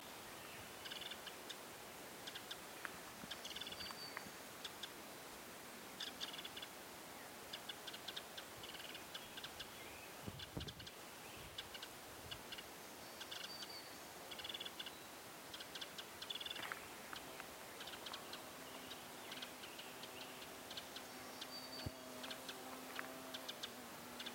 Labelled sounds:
Winter Wren (Troglodytes hiemalis)
- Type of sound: call
- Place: Algonquin Highlands, Haliburton County, Ontario, Canada
- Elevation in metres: 380
- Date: 2015-07-14 11:00
- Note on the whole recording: Family of Wrens on brushpile along Duck Bay Rd